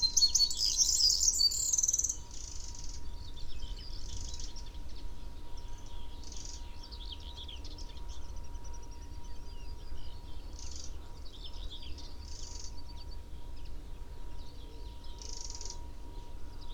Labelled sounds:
Corn Bunting (Emberiza calandra)
- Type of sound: song